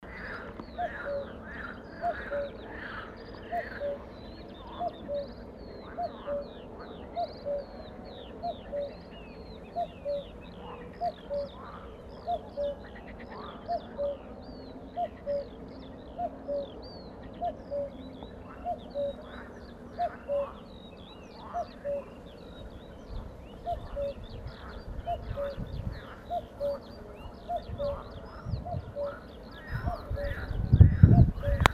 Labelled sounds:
Common Cuckoo (Cuculus canorus)
- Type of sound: song
- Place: Mykolaivs'kyi district, Lviv Oblast, Ukraine
- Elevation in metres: 240
- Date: 2019-05-24 10:30